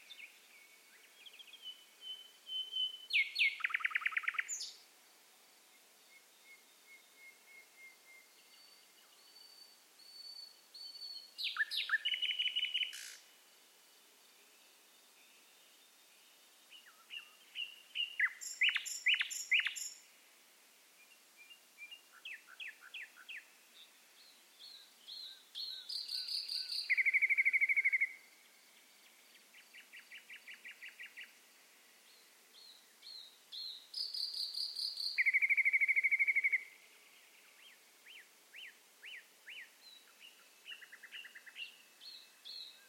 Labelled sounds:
Common Nightingale (Luscinia megarhynchos)
- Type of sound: song